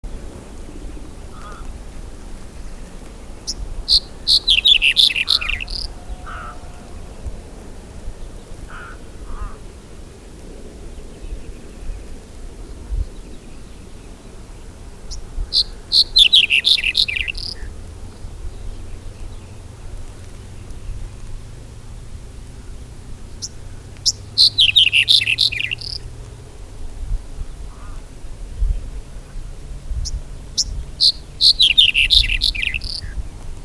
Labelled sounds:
Red-headed Bunting (Emberiza bruniceps)
- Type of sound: song
- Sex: male
- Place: Kazminwody, Saryagash District, South Kazakhstan, Kazakhstan
- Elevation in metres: 360
- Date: 2014-05-13 04:00